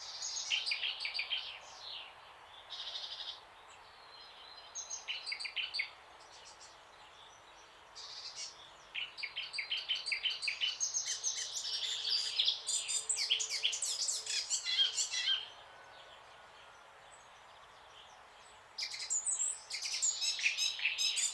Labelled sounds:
Eurasian Blackcap (Sylvia atricapilla)
- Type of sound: song